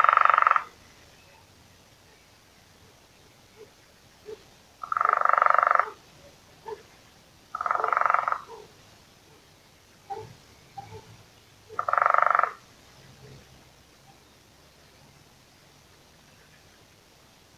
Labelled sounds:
Lesser Spotted Woodpecker (Dryobates minor)
- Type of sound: drumming